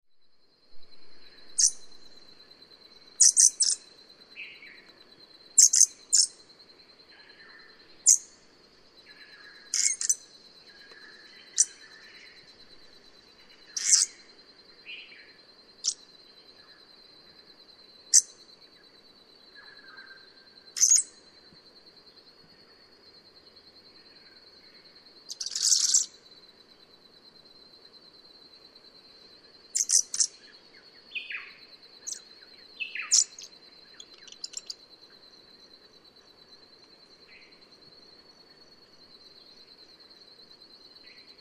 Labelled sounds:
Collared Lory (Vini solitaria)
- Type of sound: call
- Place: Abaca, Waterfall Track, Koroyanitu Heritage Park, Viti Levu, Fiji
- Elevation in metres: 600
- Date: 2012-06-05 09:22
- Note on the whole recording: Calls of two birds perched in flowering tree. Recording equipment: Telinga Pro 7 stereo dat mic, sound devices 702